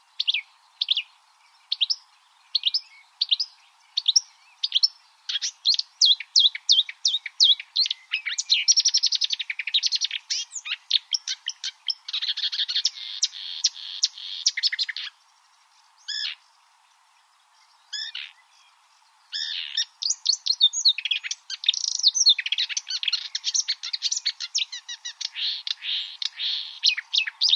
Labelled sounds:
Marsh Warbler (Acrocephalus palustris)
- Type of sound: song